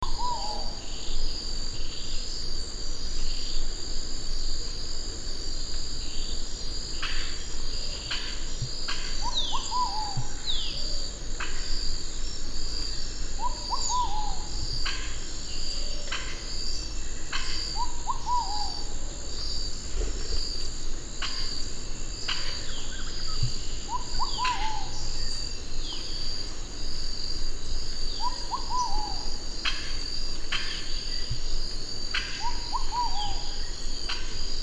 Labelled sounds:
Ruddy Pigeon (Patagioenas subvinacea)
- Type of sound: song
- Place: Barinitas, Bolivar, Barinas, Venezuela
- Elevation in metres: 1400
- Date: 2009-02-21 10:30